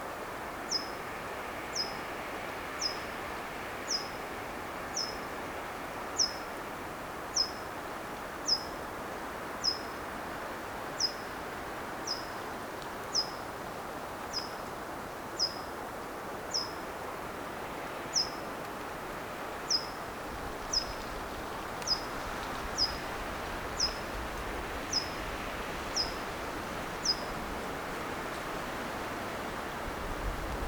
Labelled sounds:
Brambling (Fringilla montifringilla)
- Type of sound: alarm call